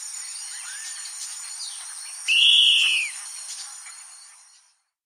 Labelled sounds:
Yellow-bellied Elaenia (Elaenia flavogaster)
- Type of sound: call
- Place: Reserva Ecológica de Guapi Açu (REGUA), RJ, Brazil
- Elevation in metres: 30
- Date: 2015-10-29 17:30